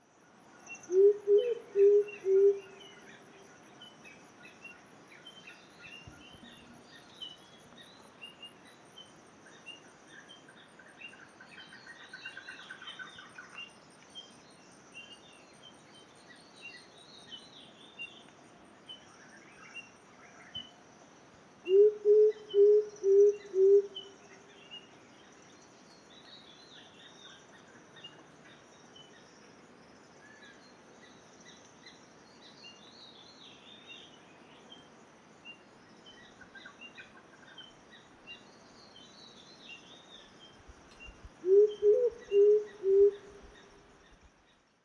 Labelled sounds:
Black-throated Coucal (Centropus leucogaster)
- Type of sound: song
- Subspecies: leucogaster
- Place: Forêt de Boukitingo, Oussouye, Casamance, Senegal
- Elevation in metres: 30
- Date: 2019-07-04 09:00